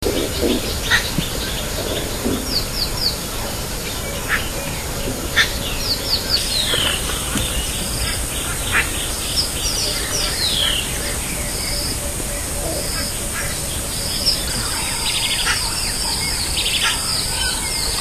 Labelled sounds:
Brown-breasted Barbet (Lybius melanopterus)
- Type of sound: call
- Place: Liwonde, Malawi
- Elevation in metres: 500
- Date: 2012-03-02
- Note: Soft contact call between male and female at nest site